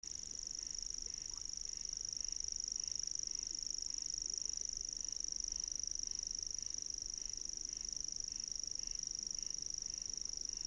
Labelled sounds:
Common Grasshopper Warbler (Locustella naevia)
- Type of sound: song
- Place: Uppsala, Uppsala län, Sweden
- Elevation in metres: 50
- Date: 2017-07-25 00:20